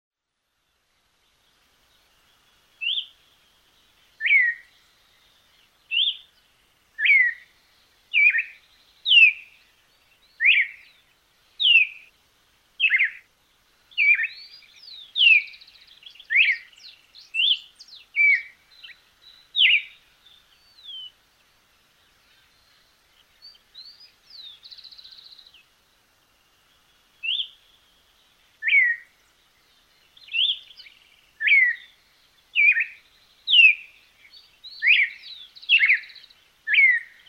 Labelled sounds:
Red-crested Cardinal (Paroaria coronata)
- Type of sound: song
- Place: Reserva Otamendi, Campana, Buenos Aires, Argentina